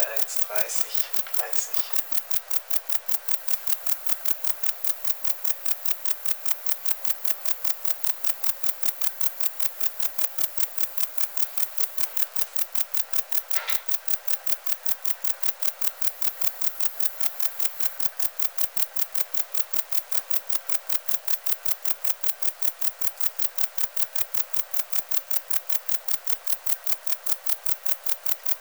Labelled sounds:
Bog Bush-cricket (Metrioptera brachyptera)
- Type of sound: calling song
- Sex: male
- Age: adult
- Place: Baden-Württemberg, Gipfel des Kandel bei Freiburg, Germany
- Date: 1979-10-14
- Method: studio recording
- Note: Filename: mebr7902_125.wav; light: position-detection lamp; tape no.: R79-3